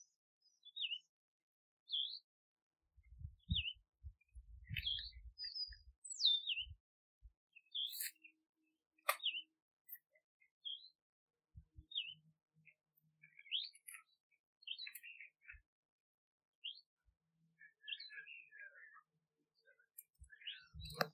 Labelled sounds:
Cassin's Vireo (Vireo cassinii)
- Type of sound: song
- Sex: male
- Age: adult
- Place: Reno, Washoe County, Nevada, United States
- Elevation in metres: 2000
- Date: 2022-06-23 10:30